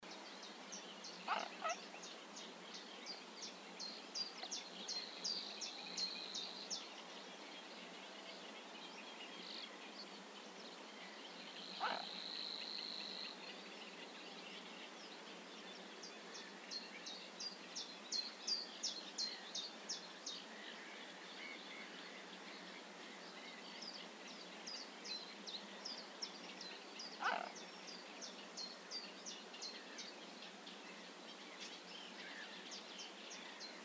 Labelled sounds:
Mute Swan (Cygnus olor)
- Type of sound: call
- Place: Ammersee-Ammer River mouth trails, Oberbayern, Bayern, Germany
- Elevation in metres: 550
- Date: 2017-05-23 12:00
- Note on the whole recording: Mute swan barking while in nest. Other mute swan not far swimming. See XC371768. Editing: High-pass filter, cutoff frequency 1kHz, some amplification. Equipment: Olympus WS-822 digital recorder with Audio-technica ATR 6550 shotgun